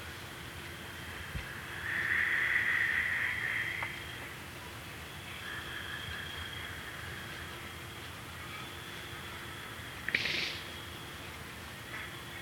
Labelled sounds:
Sickle-winged Guan (Chamaepetes goudotii)
- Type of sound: call